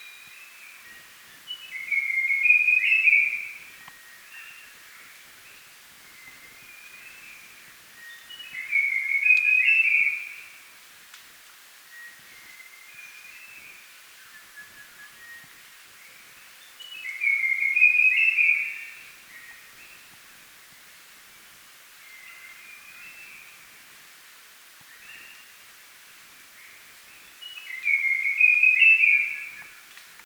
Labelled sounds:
Dapple-throat (Arcanator orostruthus)
- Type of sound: song